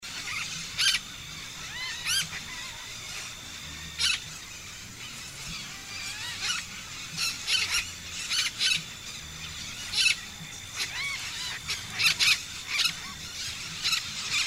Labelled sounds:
Red-bellied Macaw (Orthopsittaca manilatus)
- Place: Mitu. Vaupes, Colombia
- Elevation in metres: 300
- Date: 2010-12-16 5:30